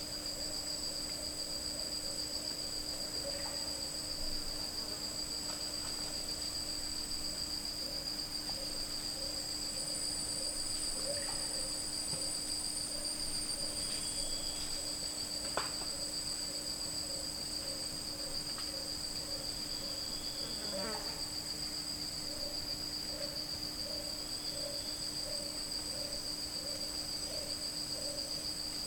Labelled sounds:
Scarlet-crowned Barbet (Capito aurovirens)